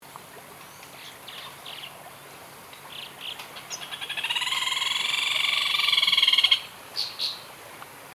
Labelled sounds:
Rufous Hornero (Furnarius rufus)
- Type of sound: call
- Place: Hotel Pantanal Mato Grosso, Poconé, Mato Grosso, Brazil
- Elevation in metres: 110
- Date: 2023-09-18 11:30